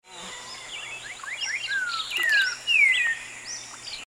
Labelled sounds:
Blue-grey Saltator (Saltator coerulescens)
- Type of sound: song
- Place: Cocha Machuwasi, Manu, Madre de Dios, Peru
- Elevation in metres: 480
- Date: 2016-12-27